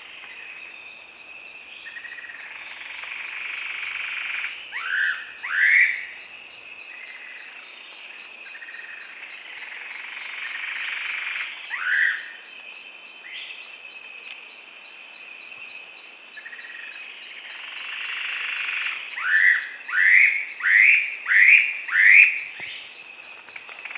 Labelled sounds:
Cryptic Treehunter (Cichlocolaptes mazarbarnetti)
- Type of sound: dawn song